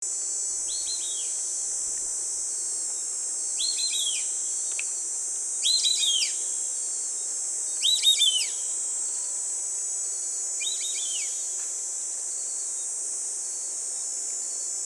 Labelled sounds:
White-faced Whistling Duck (Dendrocygna viduata)
- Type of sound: flight call
- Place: Vohibinany, Toamasina, Madagascar
- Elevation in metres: 30
- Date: 2010-11-25 08:30